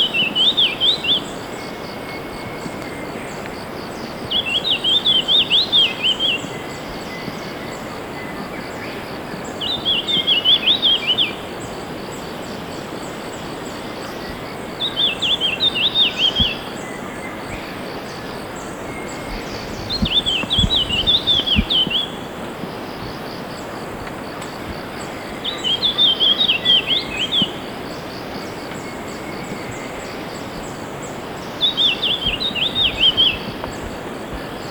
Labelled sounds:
Cream-throated White-eye (Zosterops atriceps)
- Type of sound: song